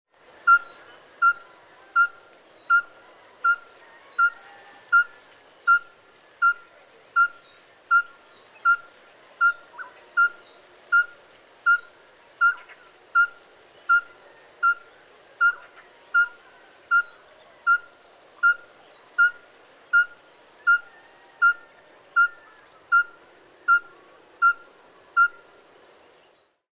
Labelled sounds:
Yellow-fronted Tinkerbird (Pogoniulus chrysoconus)
- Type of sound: song
- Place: Brufut, Kombo North, West Coast Region, Gambia
- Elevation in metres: 10
- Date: 2018-06-18 09:45